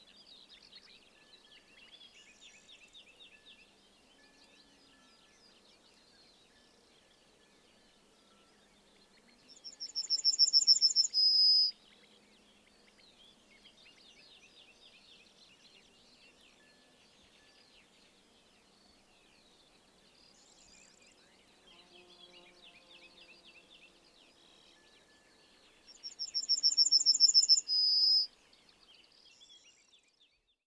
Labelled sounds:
Yellowhammer (Emberiza citrinella)
- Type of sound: song